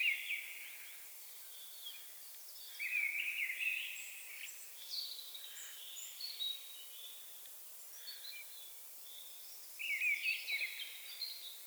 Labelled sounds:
Mistle Thrush (Turdus viscivorus)
- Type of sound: song